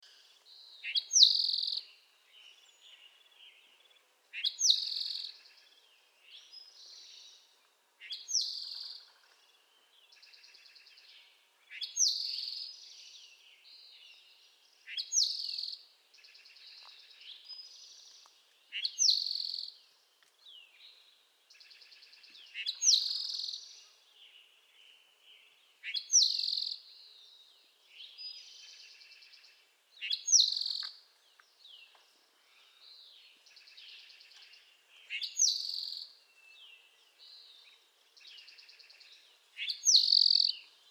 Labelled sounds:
Spotted Towhee (Pipilo maculatus)
- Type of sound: song
- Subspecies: montanus
- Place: Pinery Canyon, Chiricahua Mountains, Cochise County, Arizona, United States
- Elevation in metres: 2100
- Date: 2022-06-08 05:50